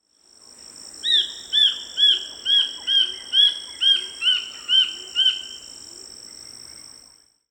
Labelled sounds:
Yellow-spotted Honeyeater (Meliphaga notata)
- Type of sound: song
- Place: Stewart Creek Valley, Queensland, Australia
- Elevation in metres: 20
- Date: 2013-11-21 07:30
- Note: Faster & higher-pitched series